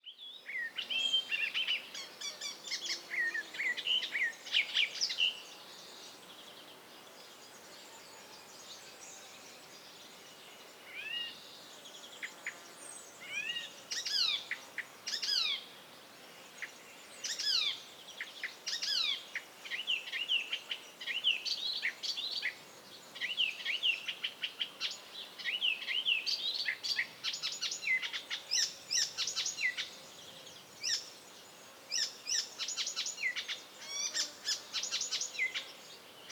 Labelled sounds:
Icterine Warbler (Hippolais icterina)
- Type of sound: song
- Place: Gmina Goniądz (near Wroceń), Powiat moniecki, Podlaskie, Poland
- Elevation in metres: 120
- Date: 2021-07-15 05:25
- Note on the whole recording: The same bird as XC663181. Biebrza river valley, small village, ME 66, Tascam DR-100 MK III